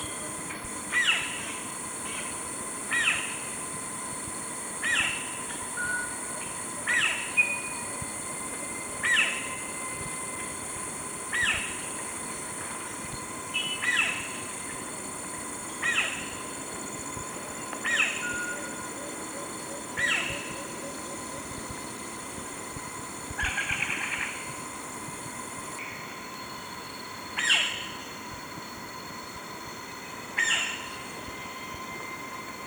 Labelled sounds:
White-bellied Woodpecker (Dryocopus javensis)
- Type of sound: call, flight call
- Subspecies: confusus
- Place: Pagbilao Zigzag Road (near Pagbilao), Quezon, Calabarzon, Philippines
- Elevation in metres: 170
- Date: 1985-04-15 08:30